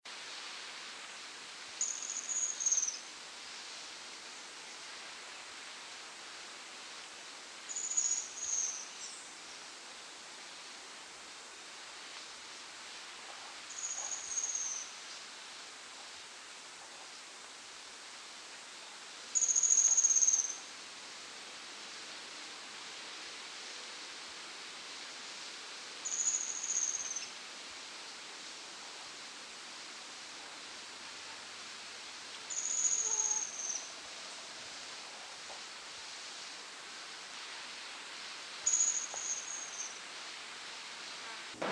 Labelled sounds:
Spotted Piculet (Picumnus pygmaeus)
- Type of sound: drumming, song
- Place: Guaibim, Valença, Bahia, Brazil
- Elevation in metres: 20
- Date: 2006-10-01 8:40
- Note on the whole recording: DCB 549-12, natural and after play-back